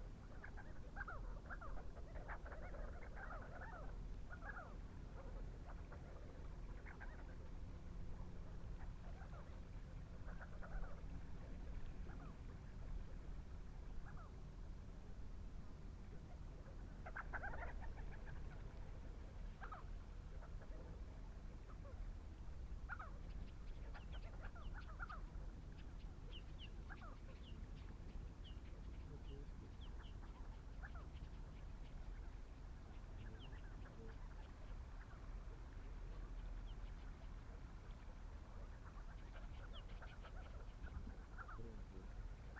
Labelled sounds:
Spotted Sandgrouse (Pterocles senegallus)
- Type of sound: call